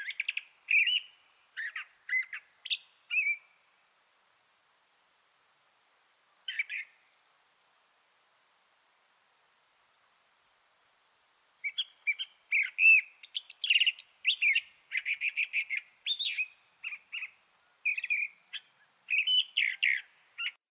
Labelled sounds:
Crissal Thrasher (Toxostoma crissale)
- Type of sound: song